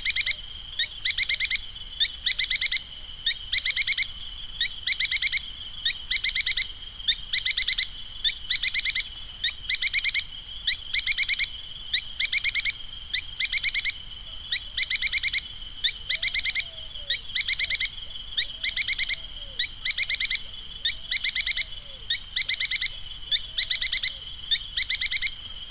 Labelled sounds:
Spix's Spinetail (Synallaxis spixi)
- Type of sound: song